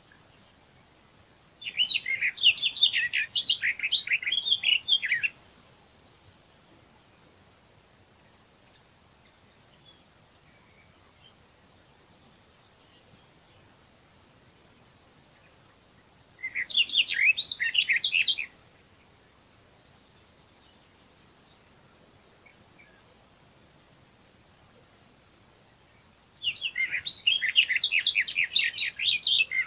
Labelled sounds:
Barred Warbler (Curruca nisoria)
- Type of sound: song